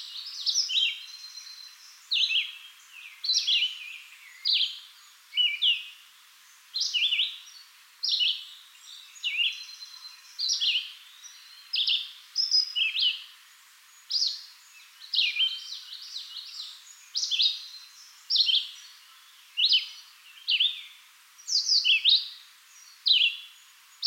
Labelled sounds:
Red-eyed Vireo (Vireo olivaceus)
- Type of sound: song